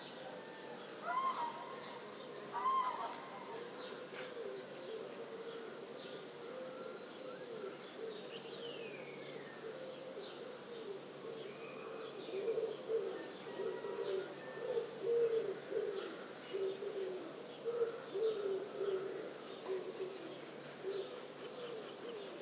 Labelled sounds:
Greylag Goose (Anser anser)
- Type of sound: call, flight call
- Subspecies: anser
- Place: Knott End-on-Sea, Fylde, Lancashire, England, United Kingdom
- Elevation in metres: 0
- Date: 2019-04-19 06:22